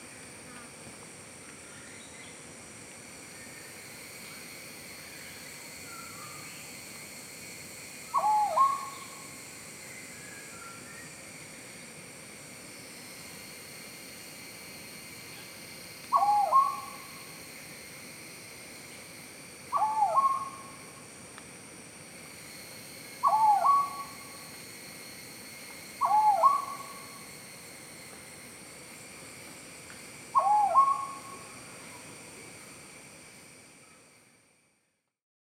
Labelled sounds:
New Guinea Friarbird (Philemon novaeguineae)
- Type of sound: song